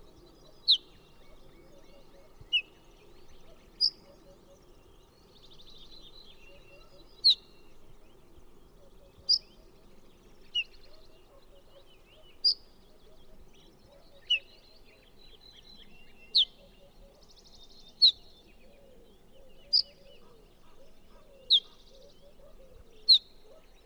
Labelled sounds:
Ortolan Bunting (Emberiza hortulana)
- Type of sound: call